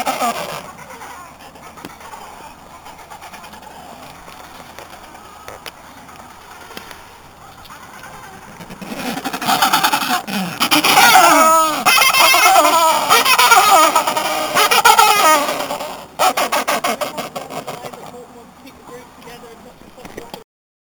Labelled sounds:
Adelie Penguin (Pygoscelis adeliae)
- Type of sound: song